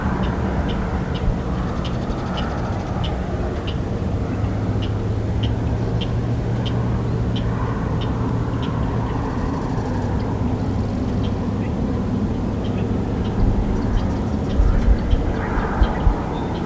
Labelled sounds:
Ridgway's Rail (Rallus obsoletus)
- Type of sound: call
- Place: ephemeral pond near Moovalya Lake, Earp, San Bernardino County, California, United States
- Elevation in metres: 110
- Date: 2019-04-15 19:08